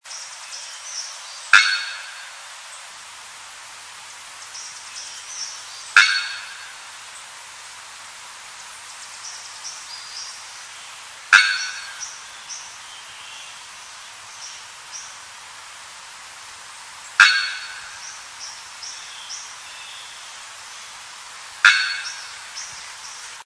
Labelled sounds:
Bearded Bellbird (Procnias averano)
- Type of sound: song
- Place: Sección Capital Gran Sabana, La Gran Sabana, Bolívar, Venezuela
- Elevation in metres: 1100
- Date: 2004-02-23 14:30